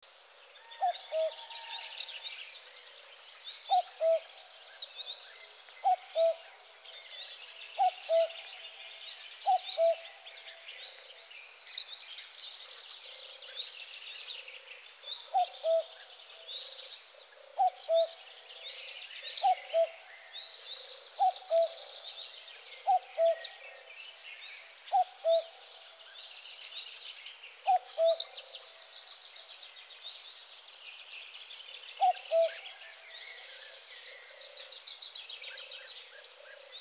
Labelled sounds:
Common Cuckoo (Cuculus canorus)
- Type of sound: song
- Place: Oued Massa, Morocco
- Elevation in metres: 20
- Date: 1993-05-04